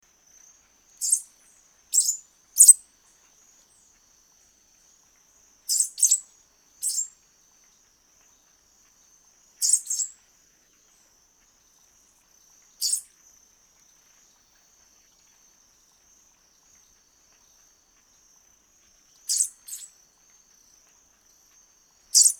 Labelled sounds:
Pirre Warbler (Basileuterus ignotus)
- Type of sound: call
- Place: Cerro Pirre, northwestern slope upper camp, Darien, Panama
- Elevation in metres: 1130
- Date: 2013-03-21 10:00
- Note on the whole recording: response to playback from a pair of birds moving at mid-level through dense, somewhat stunted ridge top forest